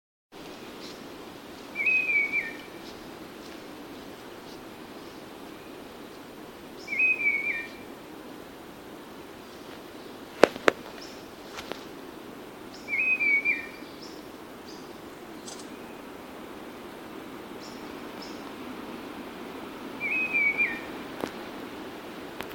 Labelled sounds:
White-breasted Wood Wren (Henicorhina leucosticta)
- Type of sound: song
- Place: Guanacaste, Costa Rica
- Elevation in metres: 1400
- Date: 2015-07-16 08:30